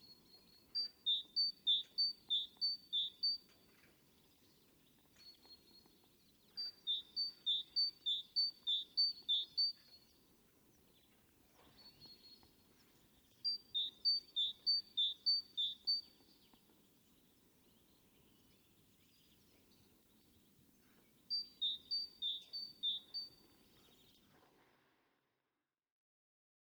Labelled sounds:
Great Tit (Parus major)
- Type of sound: song